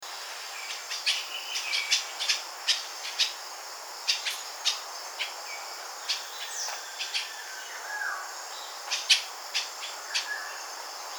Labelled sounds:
Pacific Swallow (Hirundo tahitica)
- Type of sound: call, flight call
- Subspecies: javanica
- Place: Tioman Island, south of Juara Village, Malaysia
- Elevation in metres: 1
- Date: 2013-09-28 07:15
- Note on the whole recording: Calls, some probably in flight, of bird(s) under a bridge where breeding